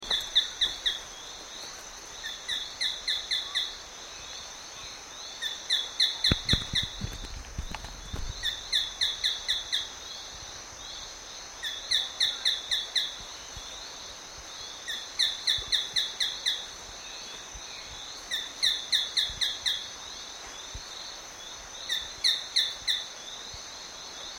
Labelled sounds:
Western Woodhaunter (Automolus virgatus)
- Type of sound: call
- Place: Cana, Darien Province, Panama
- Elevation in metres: 500
- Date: 2010-01-05 8:00